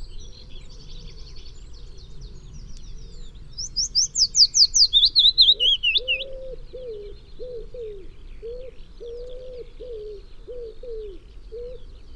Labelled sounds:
Willow Warbler (Phylloscopus trochilus)
- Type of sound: song